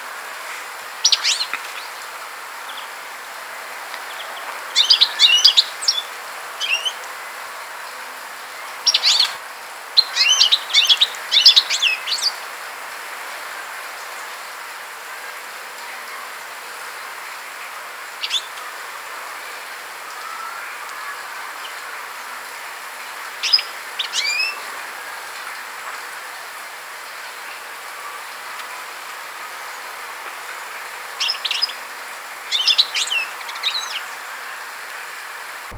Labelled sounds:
European Goldfinch (Carduelis carduelis)